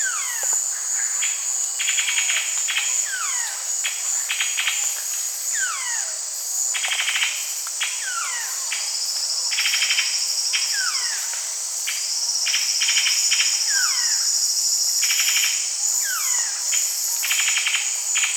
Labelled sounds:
Fasciated Antshrike (Cymbilaimus lineatus)
- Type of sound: call
- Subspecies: intermedius
- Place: Sani Lodge, Sucumbíos, Ecuador
- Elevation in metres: 240
- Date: 2019-06-12 10:00